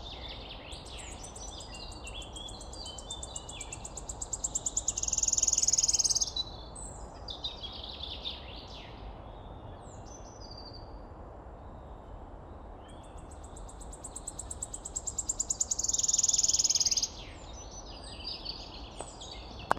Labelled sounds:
Wood Warbler (Phylloscopus sibilatrix)
- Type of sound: song
- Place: Davydiv, Pustomytivs'kyi district, L'vivs'ka oblast, Ukraine
- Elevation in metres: 340
- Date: 2021-05-14 13:30